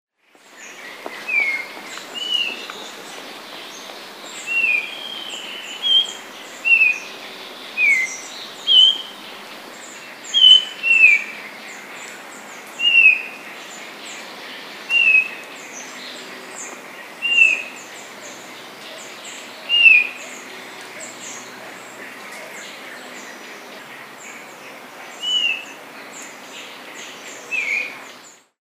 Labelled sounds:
Brown-chested Alethe (Chamaetylas poliocephala)
- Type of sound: song
- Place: Karura Forest, Nairobi, Kenya
- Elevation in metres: 1675
- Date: 2012-02-04 8:15